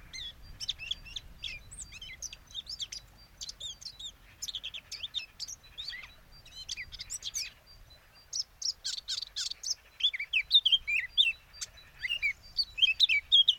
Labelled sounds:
Eurasian Blackcap (Sylvia atricapilla)
- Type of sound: song